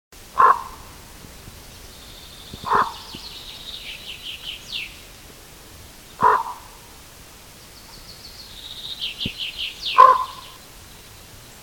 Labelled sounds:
Northern Raven (Corvus corax)
- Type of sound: call
- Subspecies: laurencei
- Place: Belotrup, Strelcha, Pazardzhik Province, Bulgaria
- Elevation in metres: 650
- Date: 2015-06-26 19:43